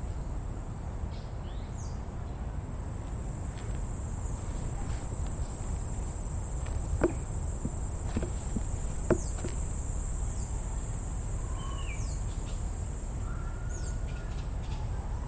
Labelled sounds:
Orange-crowned Oriole (Icterus auricapillus)
- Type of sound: song